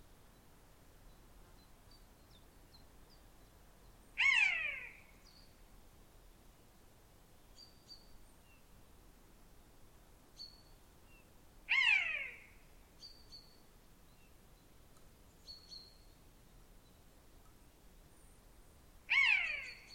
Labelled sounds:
Common Buzzard (Buteo buteo)